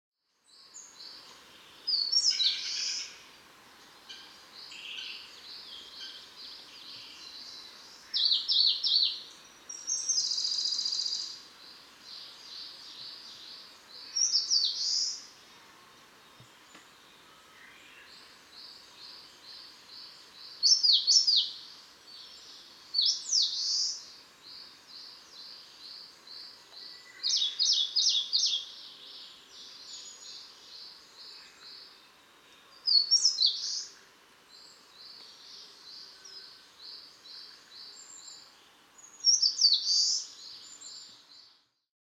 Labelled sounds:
Eastern Crowned Warbler (Phylloscopus coronatus)
- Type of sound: song
- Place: Karuizawa forest, Nagano Prefecture, Japan
- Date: 2015-05-18 8:00